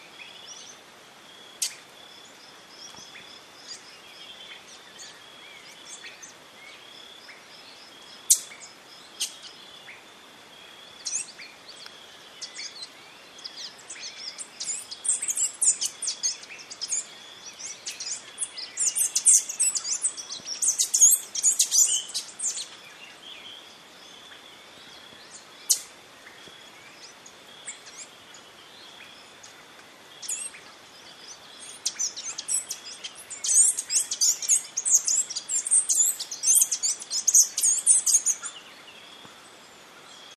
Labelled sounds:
Swallow Tanager (Tersina viridis)
- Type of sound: song